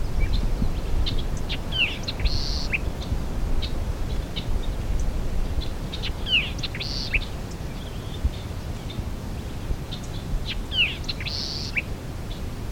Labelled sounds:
White-eyed Vireo (Vireo griseus)
- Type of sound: song